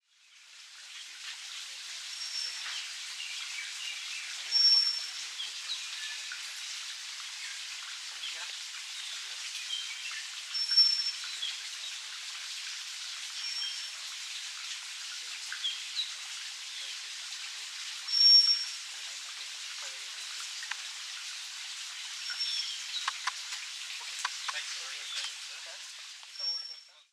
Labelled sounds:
Malabar Whistling Thrush (Myophonus horsfieldii)
- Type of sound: song
- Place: Munnar, Kerala, India
- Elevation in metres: 1600
- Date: 2009-12-22 11:00